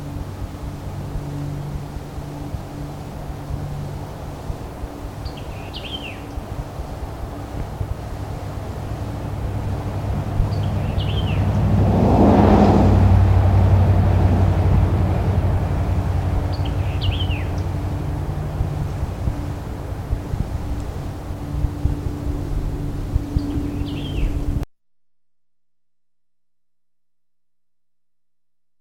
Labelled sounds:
White-eyed Vireo (Vireo griseus)
- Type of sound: song